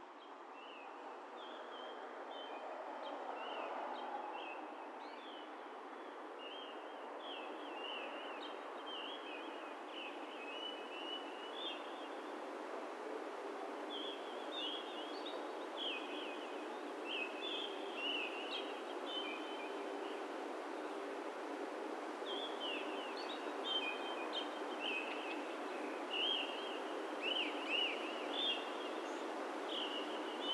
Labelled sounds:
Austral Thrush (Turdus falcklandii)